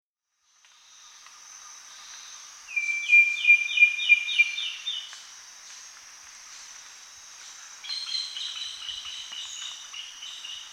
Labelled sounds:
Sooty Antbird (Percnostola fortis)
- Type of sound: song
- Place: ACTS Explornapo, Loreto, Peru
- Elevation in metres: 120
- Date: 2010-07-23 7:00